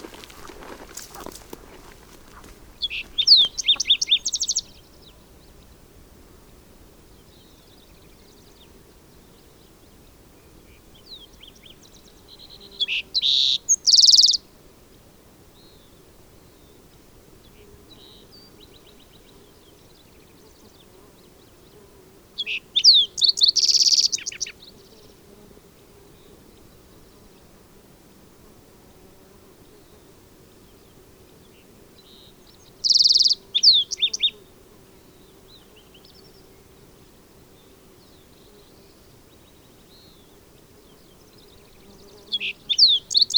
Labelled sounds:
Green-tailed Towhee (Pipilo chlorurus)
- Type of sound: song